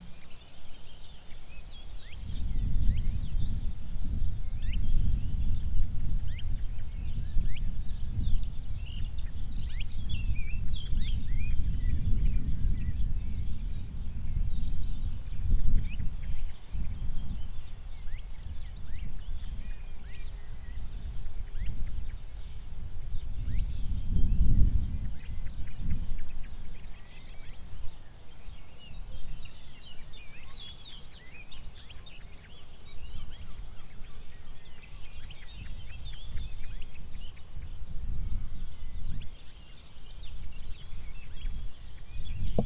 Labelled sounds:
Kentish Plover (Charadrius alexandrinus)
- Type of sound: alarm call, call, flight call
- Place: Paul da Pedreira do Cabo Da Praia, Praia da Vitória, Azores, Portugal
- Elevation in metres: 0
- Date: 2023-06-20 11:08